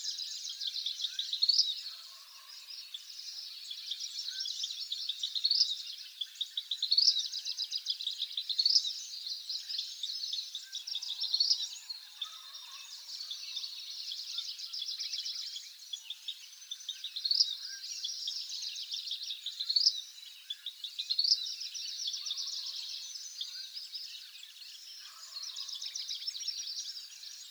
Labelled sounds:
Vermilion Flycatcher (Pyrocephalus obscurus)
- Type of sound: dawn song